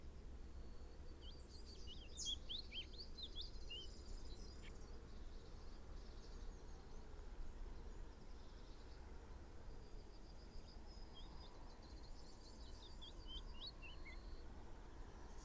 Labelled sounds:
Willow Warbler (Phylloscopus trochilus)
- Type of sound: song
- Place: Ryedale District (near West Lutton), North Yorkshire, England, United Kingdom
- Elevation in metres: 100
- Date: 2016-07-19 06:44